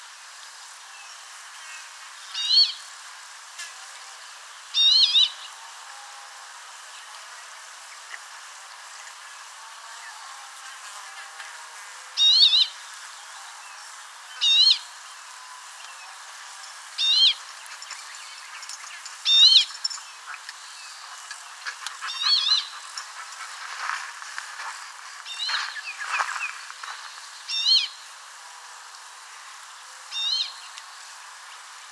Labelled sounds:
Rock Sparrow (Petronia petronia)
- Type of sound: call
- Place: Crato e Mártires (near Fortios), Crato, Portalegre, Portugal
- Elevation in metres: 320
- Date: 2022-06-15 09:00